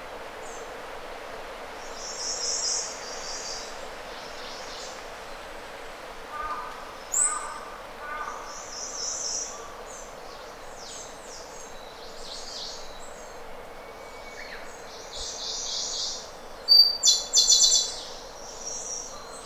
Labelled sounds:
Japanese Robin (Larvivora akahige)
- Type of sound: song